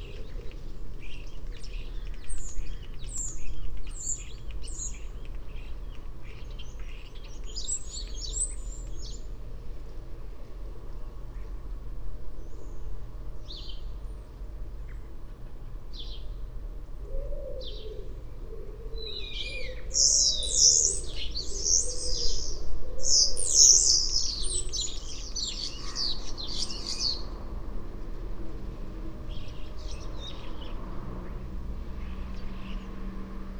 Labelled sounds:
Common Starling (Sturnus vulgaris)
- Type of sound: song
- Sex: male
- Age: adult
- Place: Rosslare Harbour, Wexford, County Wexford, Ireland
- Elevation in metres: 20
- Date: 2023-07-27 06:00